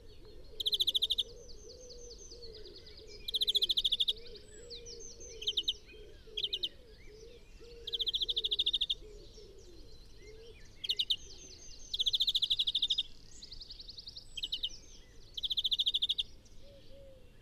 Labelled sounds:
European Greenfinch (Chloris chloris)